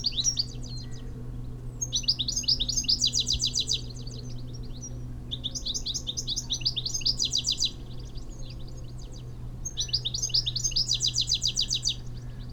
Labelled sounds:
European Goldfinch (Carduelis carduelis)